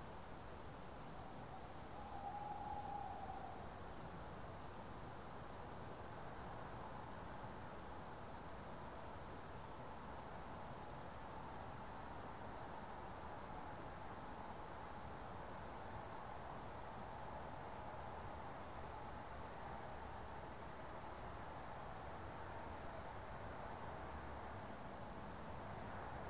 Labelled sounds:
Tawny Owl (Strix aluco)
- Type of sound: song